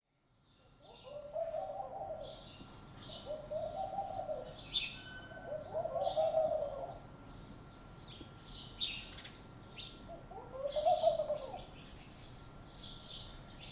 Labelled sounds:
Laughing Dove (Spilopelia senegalensis)
- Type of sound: call
- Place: Abu Dhabi-Al Maqtaa Village, United Arab Emirates
- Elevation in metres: 0
- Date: 2021-02-05 07:00